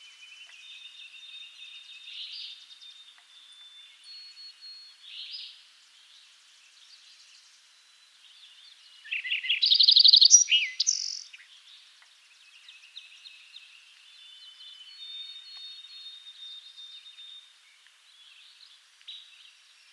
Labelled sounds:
Lincoln's Sparrow (Melospiza lincolnii)
- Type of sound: song